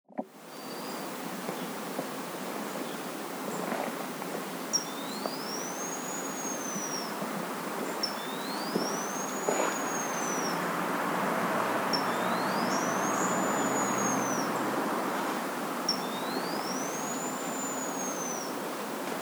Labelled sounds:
Bumblebee Hummingbird (Selasphorus heloisa)
- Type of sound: song
- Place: 3.5 km southwest of La Esperanza, Oaxaca, Mexico
- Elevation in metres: 1800
- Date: 2017-12-22 10:30
- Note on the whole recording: Natural perched song from a male about 2-4m up near clearing in upper subtropical cloudforest